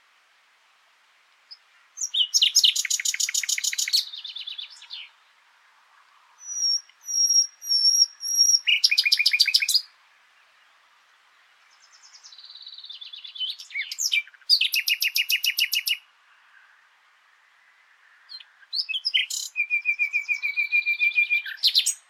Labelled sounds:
Common Nightingale (Luscinia megarhynchos)
- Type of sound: song